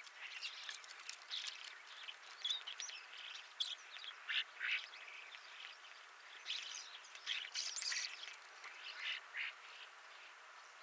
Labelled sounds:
Common Starling (Sturnus vulgaris)